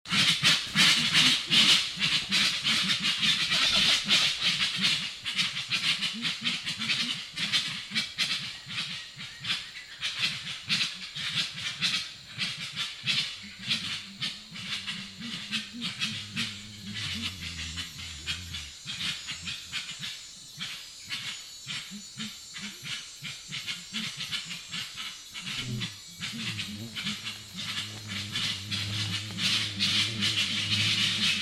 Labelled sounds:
Grey-winged Trumpeter (Psophia crepitans)
- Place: PNN Chiribiquete, cunaré- Amú, Colombia
- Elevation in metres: 350
- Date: 2001-01-02